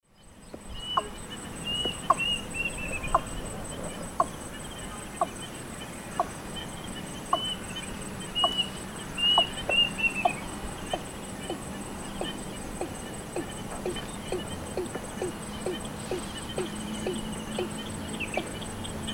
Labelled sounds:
Watercock (Gallicrex cinerea)
- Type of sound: call
- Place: Naypyitaw, Myanmar
- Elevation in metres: 120
- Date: 2013-05-20 18:30
- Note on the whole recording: Territorial call after sunset from vegetation rimming a small marsh. Bird not seen, but several others observed in the immediate vicinity